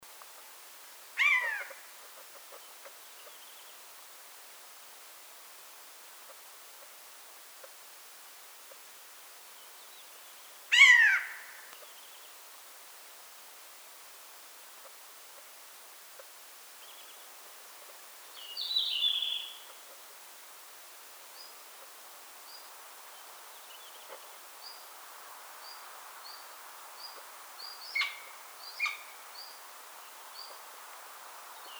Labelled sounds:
Siberian Jay (Perisoreus infaustus)
- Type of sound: call
- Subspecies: sibericus
- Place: Erdene, Ulaanbaatar (approx location), Mongolia
- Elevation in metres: 2000
- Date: 2019-05-21 09:25